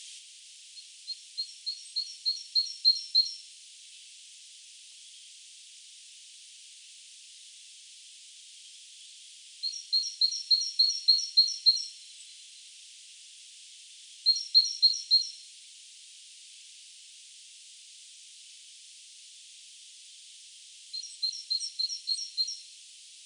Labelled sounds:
Great Tit (Parus major)
- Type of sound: song
- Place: Siebentischwald, Augsburg, Bavarian Swabia, Bavaria(katta 1), Germany
- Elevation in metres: 500
- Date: 2016-02-11 09:00